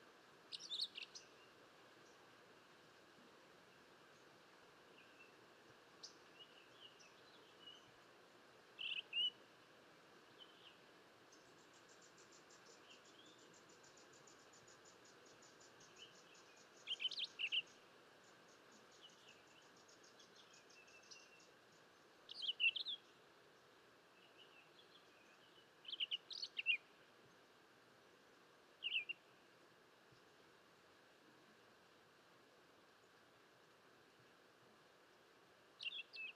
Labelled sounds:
Townsend's Solitaire (Myadestes townsendi)